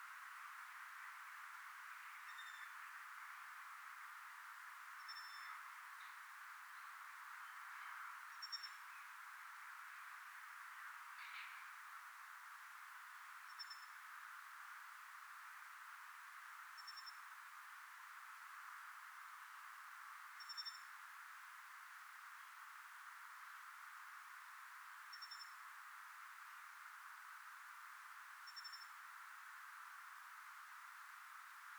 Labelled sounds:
Long-eared Owl (Asio otus)
- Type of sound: begging call
- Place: Holenbruch (Bielefeld, Nordrhein-Westfalen), Germany
- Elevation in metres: 110
- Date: 2023-04-29 21:38